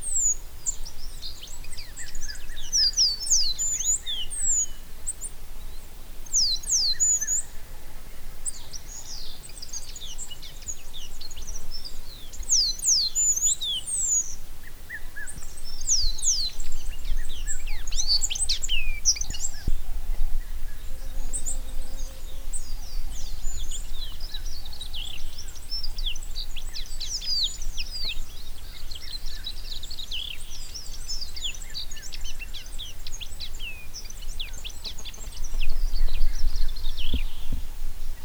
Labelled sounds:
Forest Canary (Crithagra scotops)